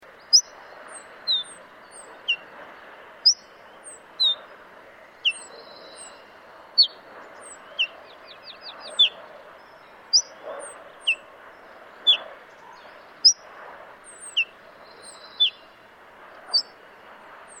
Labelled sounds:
Ortolan Bunting (Emberiza hortulana)
- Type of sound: call
- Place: Serra de Rubió, Anoia, Catalunya, Spain
- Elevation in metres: 800
- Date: 2016-06-16 09:42